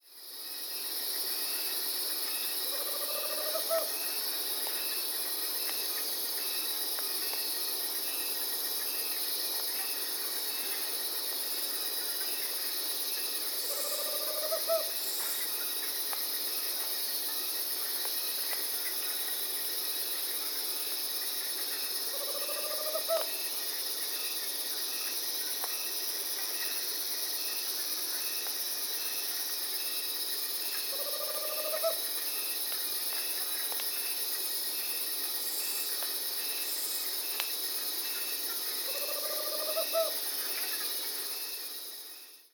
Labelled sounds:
Tropical Screech Owl (Megascops choliba)
- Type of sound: song
- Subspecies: cruciger
- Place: Arutam community, Ecuador
- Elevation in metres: 950
- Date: 2015-02-10 22:00
- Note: Sennheiser ME66 + K6 + FEL 3.5 MX + Sony PCM-10; Low Cut filter (400 Hz, 24dB) and fade in/out with Audacity